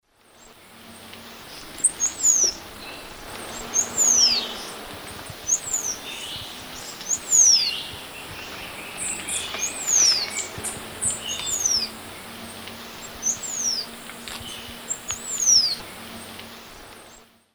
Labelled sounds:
Yellow-throated Tanager (Iridosornis analis)
- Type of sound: dawn song
- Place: Morona-Santiago: mid Gualaceo-Limón road, Ecuador
- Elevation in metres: 2250
- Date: 1997-12-20